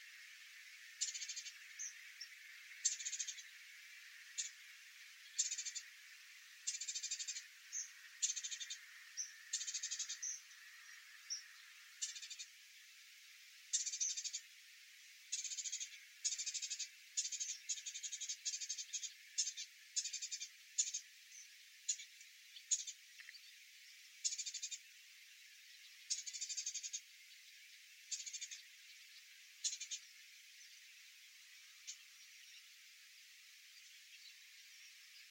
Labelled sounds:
Lesser Whitethroat (Curruca curruca)
- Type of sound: call